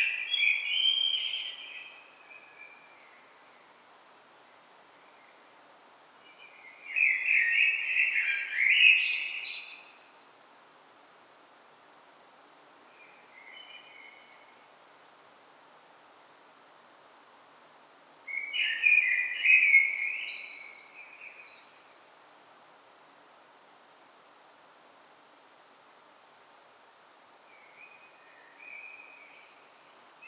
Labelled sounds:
Common Blackbird (Turdus merula)
- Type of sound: song